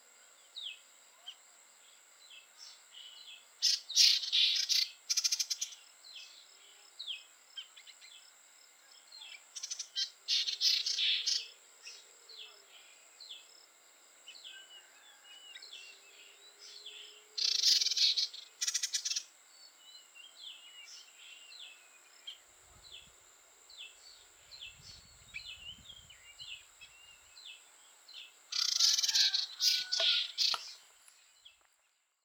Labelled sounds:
Pin-striped Tit-Babbler (Mixornis gularis)
- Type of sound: call